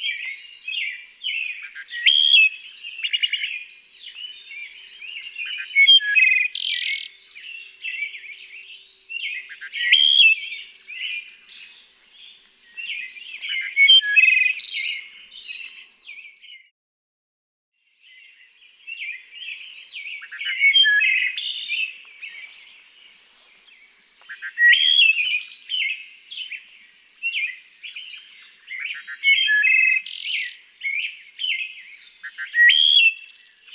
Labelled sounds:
Wood Thrush (Hylocichla mustelina)
- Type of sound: dawn song